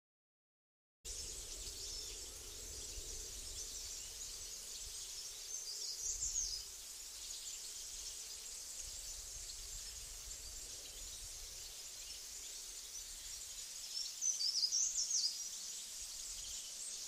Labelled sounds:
Short-toed Treecreeper (Certhia brachydactyla)